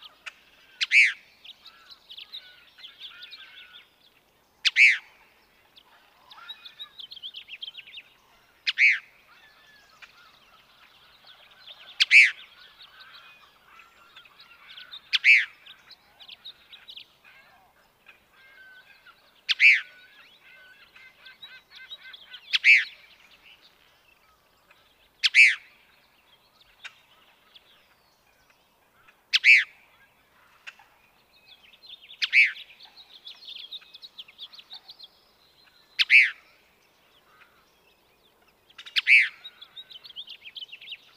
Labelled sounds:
Cassin's Kingbird (Tyrannus vociferans)
- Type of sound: call